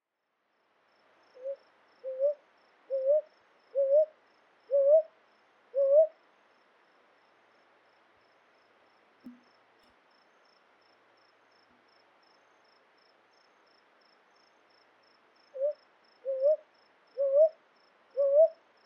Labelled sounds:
Brown Hawk-Owl (Ninox scutulata)
- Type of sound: song
- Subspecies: burmanica
- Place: Nam Mang 3, Phou Khao Khouay NP, Vientiane Province, Laos
- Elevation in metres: 800
- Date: 2023-02-05 02:30
- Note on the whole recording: singing on edge of pine forest near reservoir; recorded from within tent (bird was probably within 10-20m distance)